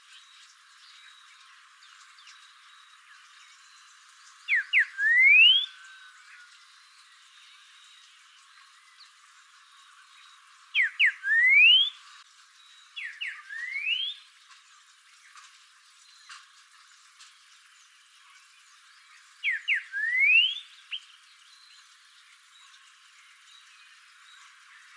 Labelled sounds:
Cinnamon-bellied Saltator (Saltator grandis)